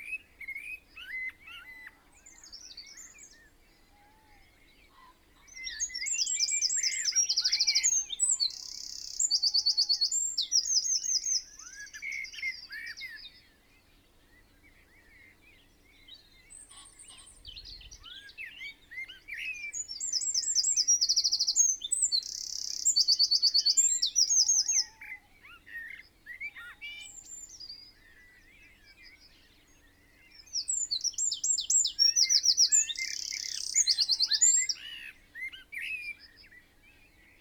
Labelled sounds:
Eurasian Wren (Troglodytes troglodytes)
- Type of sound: song